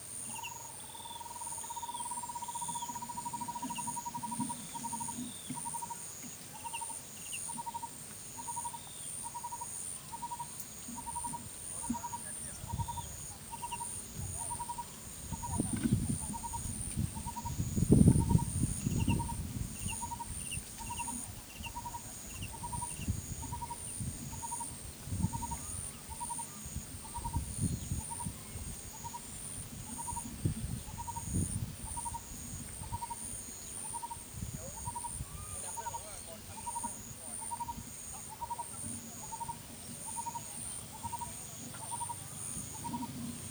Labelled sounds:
Lineated Barbet (Psilopogon lineatus)
- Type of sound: song
- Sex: male
- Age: adult
- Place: Song Phi Nong, Kaeng Krachan District, Phetchaburi, Thailand
- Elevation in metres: 110
- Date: 2023-11-25 07:45